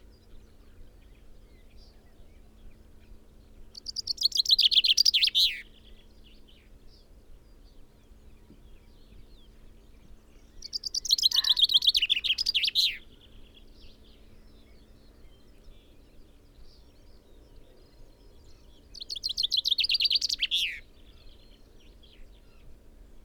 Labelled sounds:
Common Chaffinch (Fringilla coelebs)
- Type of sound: song